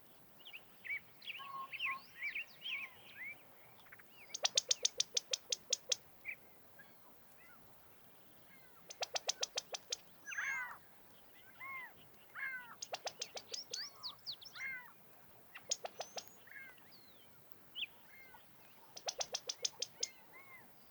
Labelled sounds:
California Quail (Callipepla californica)